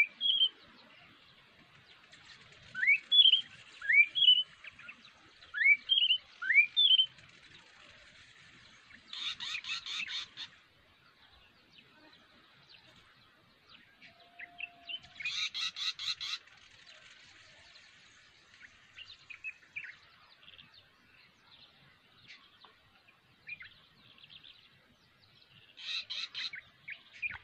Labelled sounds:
Spotted Palm Thrush (Cichladusa guttata)